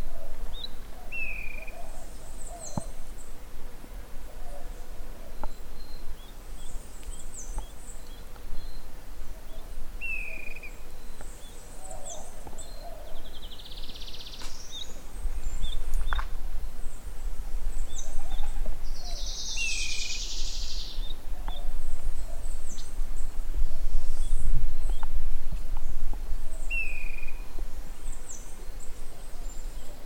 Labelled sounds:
Lesser Antillean Pewee (Contopus latirostris)
- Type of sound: call